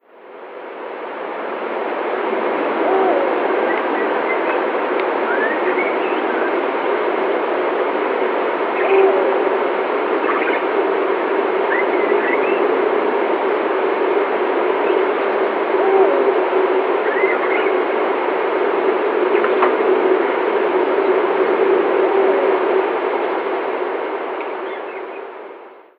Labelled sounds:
Long-eared Owl (Asio otus)
- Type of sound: song
- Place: Avesa, Verona, Veneto, Italy
- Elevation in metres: 100
- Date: 2020-01-29 05:30